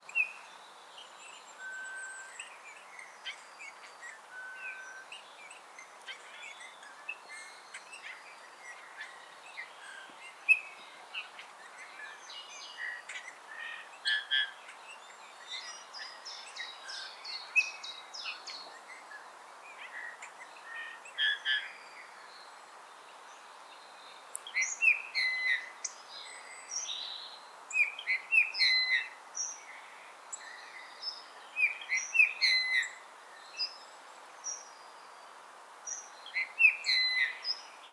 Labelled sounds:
Eurasian Bullfinch (Pyrrhula pyrrhula)
- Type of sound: call, song
- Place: Frankfurt am Main, Darmstadt, Hessen, Germany
- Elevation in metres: 140
- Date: 2021-04-04 17:00